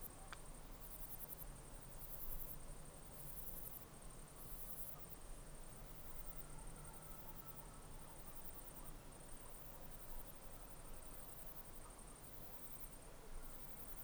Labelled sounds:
Platycleis intermedia
- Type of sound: calling song